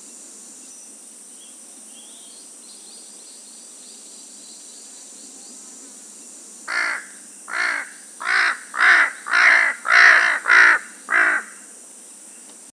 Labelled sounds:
Large-billed Crow (Corvus macrorhynchos)
- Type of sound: call